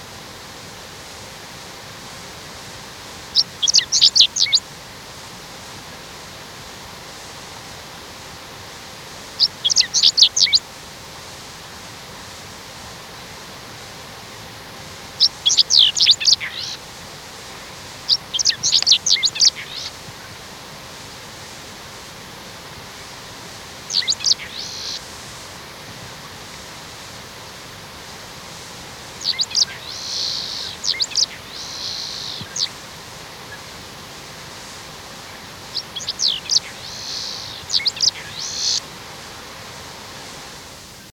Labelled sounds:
Correndera Pipit (Anthus correndera)
- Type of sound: song